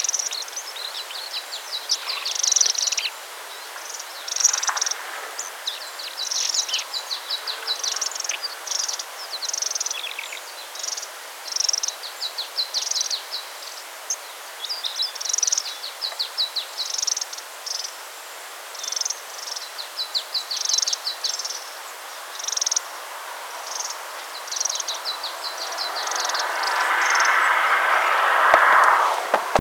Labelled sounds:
White-throated Redstart (Phoenicurus schisticeps)
- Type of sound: subsong